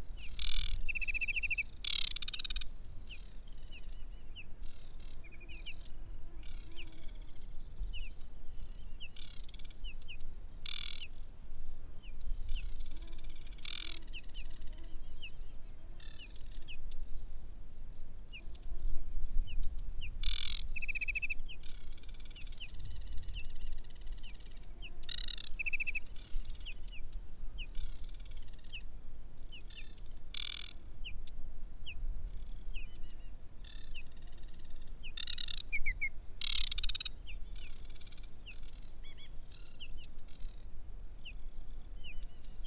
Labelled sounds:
Aquatic Warbler (Acrocephalus paludicola)
- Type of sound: song